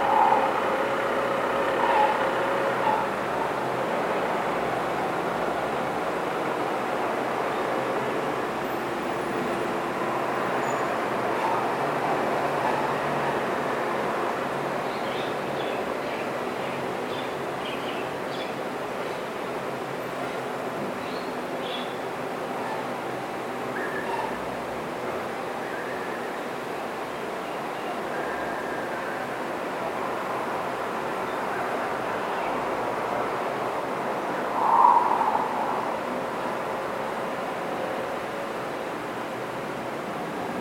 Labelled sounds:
Zebra Dove (Geopelia striata)
- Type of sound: call